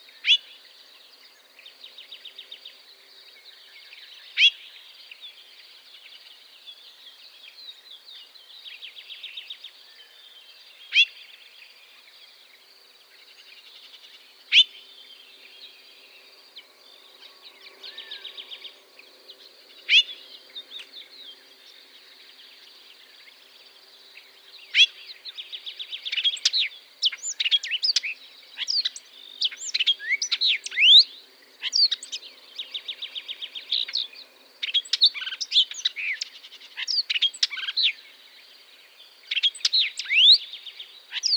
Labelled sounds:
Hooded Oriole (Icterus cucullatus)